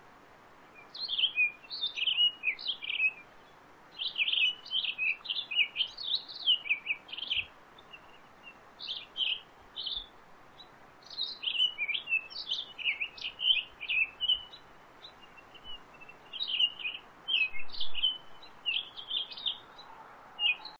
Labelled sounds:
Townsend's Solitaire (Myadestes townsendi)
- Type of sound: song